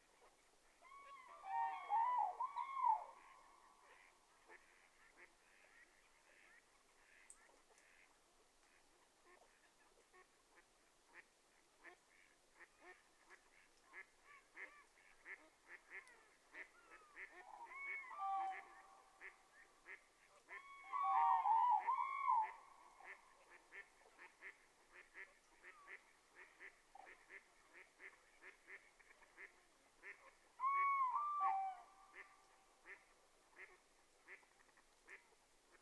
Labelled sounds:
Common Crane (Grus grus)
- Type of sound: call